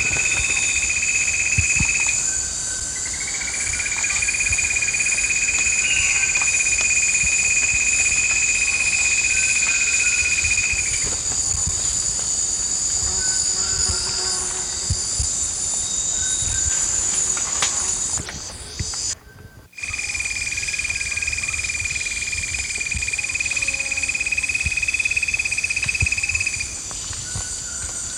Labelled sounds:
Chestnut-winged Hookbill (Ancistrops strigilatus)
- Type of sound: song